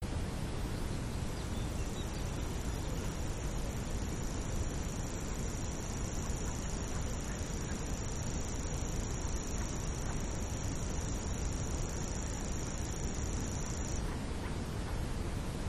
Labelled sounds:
Common Grasshopper Warbler (Locustella naevia)
- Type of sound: song
- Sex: male
- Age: adult
- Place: Orava water reservoir, Trstená, Tvrdošín District, Žilina Region, Slovakia
- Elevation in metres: 600
- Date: 2021-07-03 22:00
- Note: automatic recording